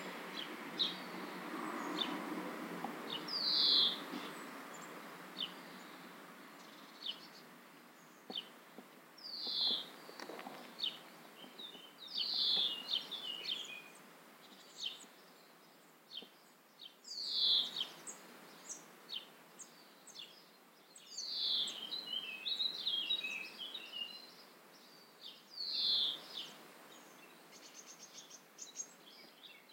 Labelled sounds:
European Greenfinch (Chloris chloris)